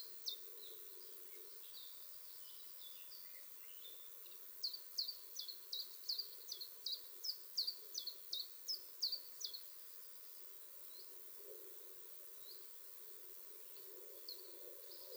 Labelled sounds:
Common Chiffchaff (Phylloscopus collybita)